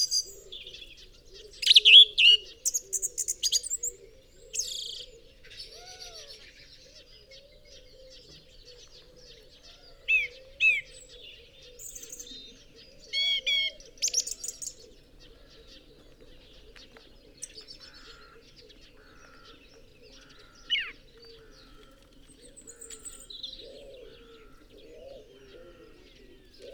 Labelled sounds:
Song Thrush (Turdus philomelos)
- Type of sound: song